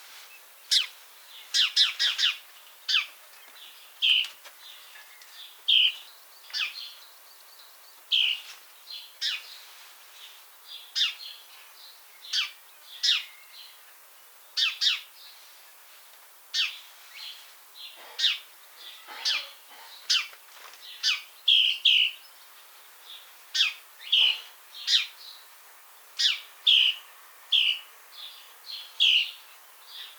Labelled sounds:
House Sparrow (Passer domesticus)
- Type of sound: call
- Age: adult
- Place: Kirchstraße, Hagenheim/Hofstetten, Landsberg am Lech (near Hofstetten), Oberbayern, Bayern, Germany
- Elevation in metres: 650
- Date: 2022-06-17 12:59
- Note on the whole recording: two Sparrows communicating. Two different calls, the second more unusual from 00:04, generally not often to hear, is here often repeated. See even XC732955